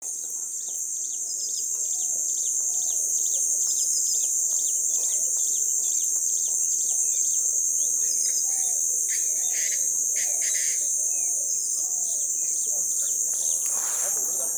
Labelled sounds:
Jungle Prinia (Prinia sylvatica)
- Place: Haji Malang, Thane, Maharashtra, India
- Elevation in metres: 160
- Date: 2020-10-10 08:00